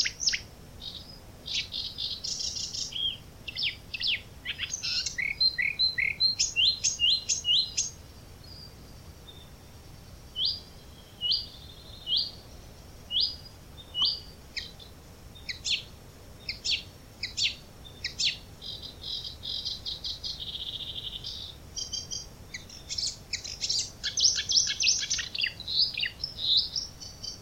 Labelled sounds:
Marsh Warbler (Acrocephalus palustris)
- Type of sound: song